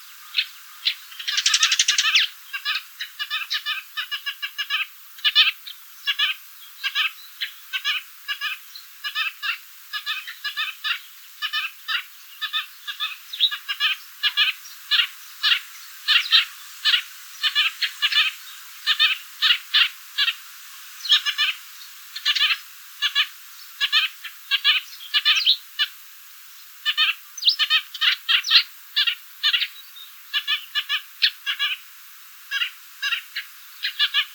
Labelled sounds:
Eurasian Tree Sparrow (Passer montanus)
- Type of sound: alarm call, call
- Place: Tadten, Neusiedl am See, Burgenland, Austria
- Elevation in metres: 110
- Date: 2019-06-21 12:00